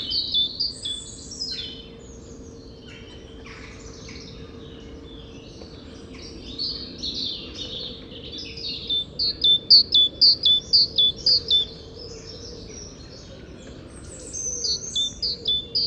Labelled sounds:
Great Tit (Parus major)
- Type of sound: song